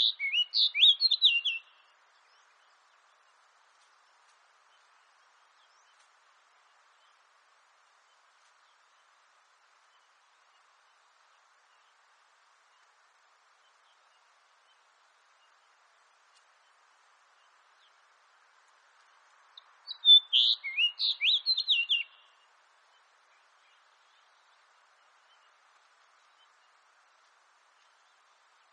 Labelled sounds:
Red Fox Sparrow (Passerella iliaca)
- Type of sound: song